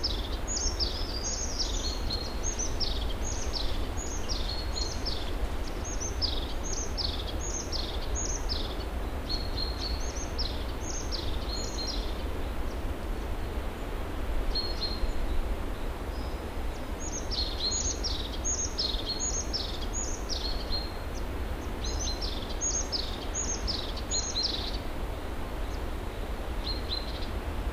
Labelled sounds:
European Crested Tit (Lophophanes cristatus)
- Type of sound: song